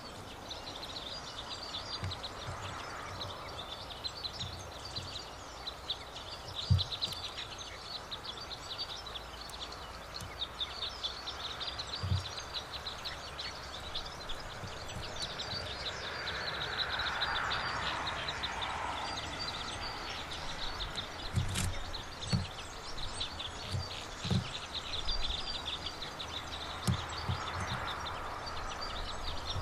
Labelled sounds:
Red Crossbill (Loxia curvirostra)